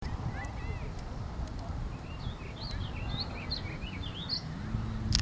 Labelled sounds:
Warbling Vireo (Vireo gilvus)
- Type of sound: song
- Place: Boyd Lake State Park, Larimer County, Colorado, United States
- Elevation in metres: 1600
- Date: 2015-05-31 19:30